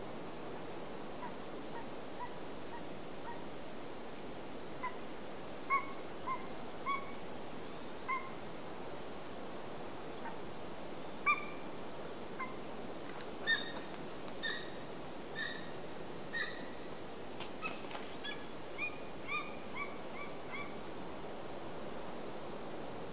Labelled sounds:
Golden Eagle (Aquila chrysaetos)
- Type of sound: maybe mating-/copulation related calls of the adult pair
- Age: adult
- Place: Umeå, Umeå Municipality, Västerbottens län, Sweden
- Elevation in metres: 10
- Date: 2023-03-09 06:00
- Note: Maybe mating-/copulation-related (?), unmodified calls of the adult pair, close to or during egglaying; note wing-flaps during the second half of the recording. Territory code: Ume02AC; coordinates given are not for that site but for the center of Umeå municipality. The recording was made within <100 m from the nest; recorder being deployed in October 2022 with delayed start date until 15 February 2023. Habitat: small hill with coniferous forest of pine (Pinus sylvestris) and spruce (Picea abies), altidude: approx. 290 m asl